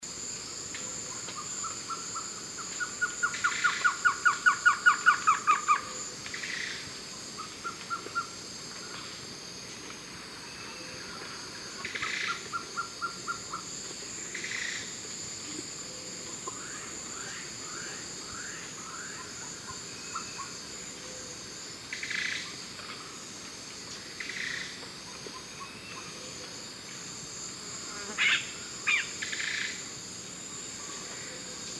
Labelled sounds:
Blue-crowned Trogon (Trogon curucui)
- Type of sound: duet
- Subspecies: peruvianus
- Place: Sucumbíos: 'La Selva Jungle Lodge', n bank Río Napo, Ecuador
- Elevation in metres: 230
- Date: 1992-09-09 8:20